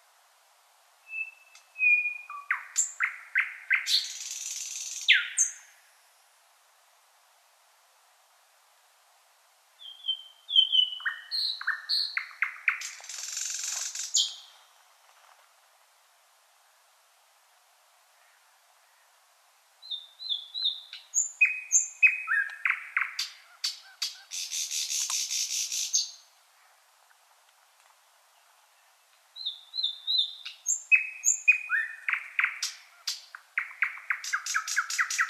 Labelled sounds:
Thrush Nightingale (Luscinia luscinia)
- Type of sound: song